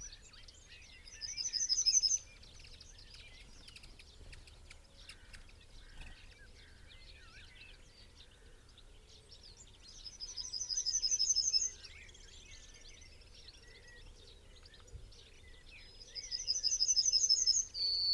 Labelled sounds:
Yellowhammer (Emberiza citrinella)
- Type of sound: song